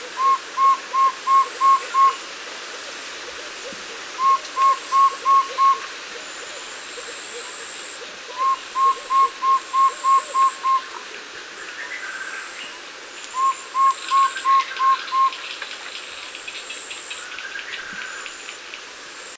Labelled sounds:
White-spotted Flufftail (Sarothrura pulchra)
- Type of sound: song